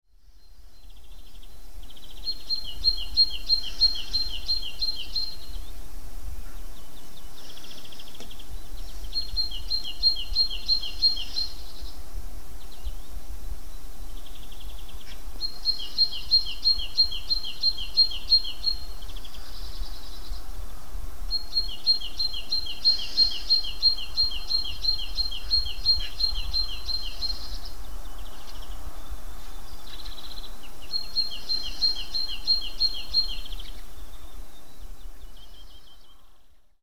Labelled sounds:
Great Tit (Parus major)
- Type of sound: song
- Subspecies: major
- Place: Laajakallio, Kirkkonummi, Uusimaa, Finland
- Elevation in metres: 30
- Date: 2014-04-13 06:19